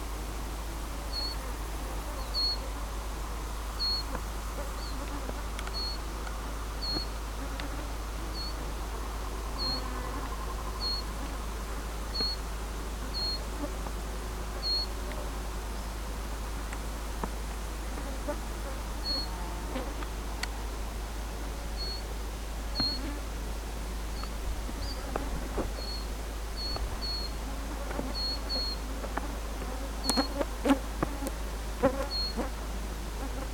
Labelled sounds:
Common Chiffchaff (Phylloscopus collybita)
- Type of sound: call